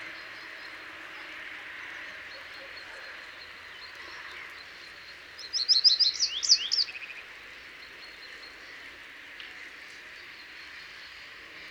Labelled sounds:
Common Reed Bunting (Emberiza schoeniclus)
- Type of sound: song